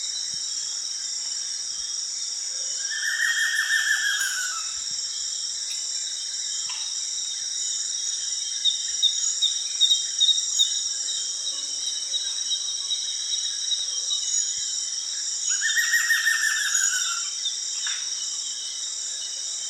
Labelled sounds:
Amazonian Barred Woodcreeper (Dendrocolaptes certhia)
- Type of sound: song
- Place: Uarini, State of Amazonas, Brazil
- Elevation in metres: 40
- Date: 2018-04-04 08:00